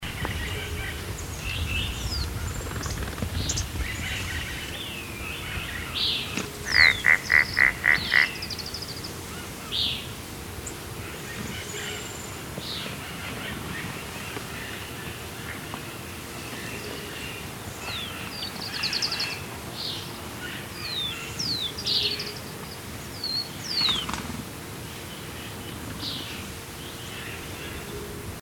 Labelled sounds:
Rufous-collared Sparrow (Zonotrichia capensis)
- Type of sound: song
- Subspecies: costaricensis
- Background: Elaenia frantzii (call), Anisognathus melanogenys (call at 3.5 s), Psittacara wagleri (calls), Bolborhynchus lineola (call)
- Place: Magdalena: San Lorenzo ridge, Sierra Nevada de Santa Marta, Colombia
- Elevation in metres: 2220
- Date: 2007-02-07 06:25
- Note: Humid forest. Krabbe (2008) cut 2. Tape reference: A 327-328, 331-332